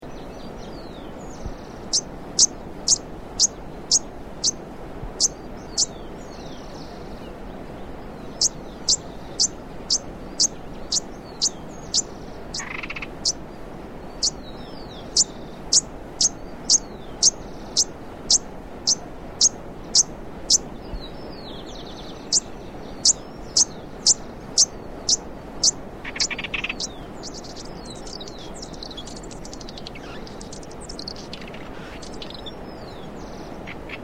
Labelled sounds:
Sparkling Violetear (Colibri coruscans)
- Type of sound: song
- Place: Pelechuco, La Paz, Bolivia
- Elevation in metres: 3300
- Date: 1994-01-10 10:00
- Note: At the end a song which is normally made in flight, but this time while perched. At the edge of the town of Pelechuco